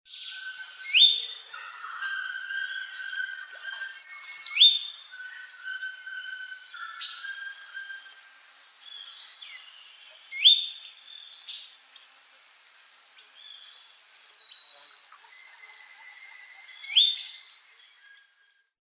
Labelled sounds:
Orange-bellied Euphonia (Euphonia xanthogaster)
- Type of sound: call
- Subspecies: brevirostris
- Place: Sucumbíos: 'La Selva Jungle Lodge', n bank Río Napo, Ecuador
- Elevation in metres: 220